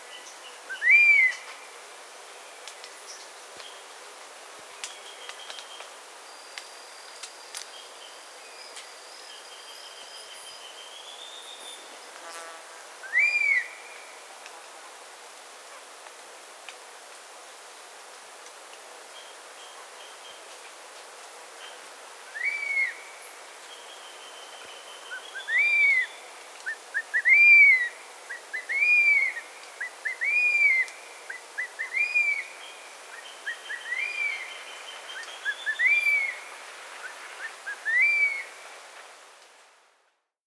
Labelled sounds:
Black Hawk-Eagle (Spizaetus tyrannus)
- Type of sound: flight call
- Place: RNA Arrierito Anqioqueño, Anorí, Antioquia, Colombia
- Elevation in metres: 1600
- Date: 2020-03-10 13:30